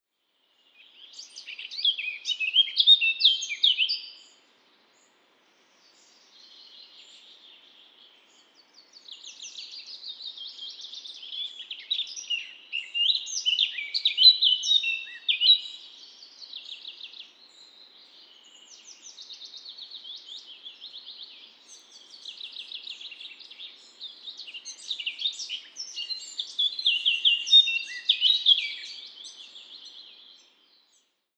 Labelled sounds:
Eurasian Blackcap (Sylvia atricapilla)
- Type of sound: song
- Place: Baggböle, Umeå, Västerbottens län, Sweden
- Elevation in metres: 10
- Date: 2022-05-25 07:00